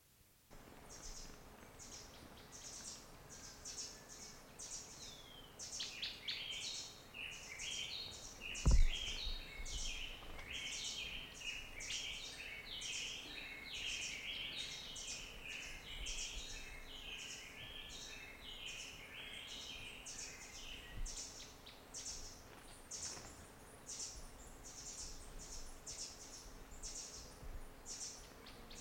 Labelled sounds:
Lesser Violetear (Colibri cyanotus)
- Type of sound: song
- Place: La Colorada, Arcabuco, Boyacá, Colombia
- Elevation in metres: 2720